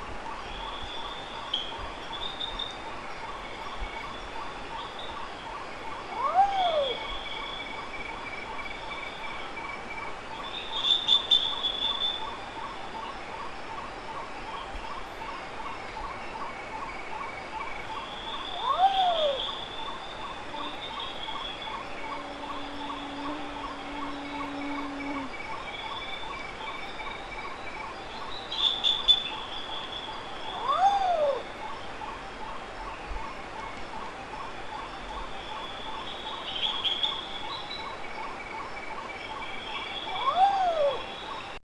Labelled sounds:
Long-tailed Potoo (Nyctibius aethereus)
- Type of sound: song